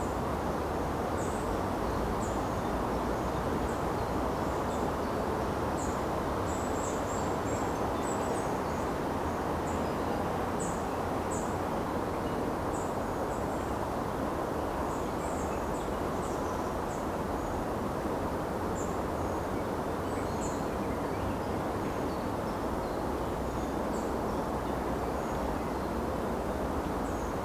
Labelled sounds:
Hawfinch (Coccothraustes coccothraustes)